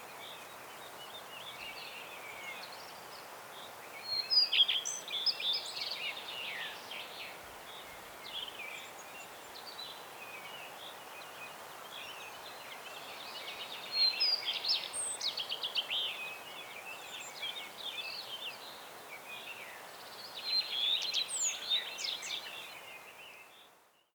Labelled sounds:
Common Redstart (Phoenicurus phoenicurus)
- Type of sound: song